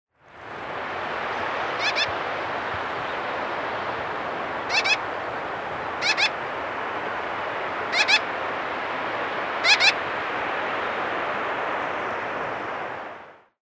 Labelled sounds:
Gull-billed Tern (Gelochelidon nilotica)
- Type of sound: flight call
- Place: Poe Road, Salton Sea, Imperial County, California, United States
- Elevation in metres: -70
- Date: 2015-04-27 10:10
- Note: it flew over my head, it called as it approached me